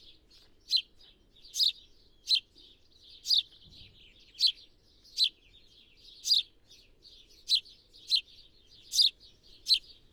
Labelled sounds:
House Sparrow (Passer domesticus)
- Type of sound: call